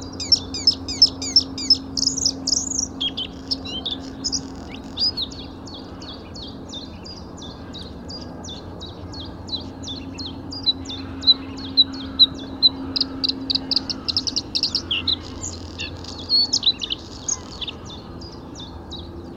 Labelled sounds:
Bluethroat (Luscinia svecica)
- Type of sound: song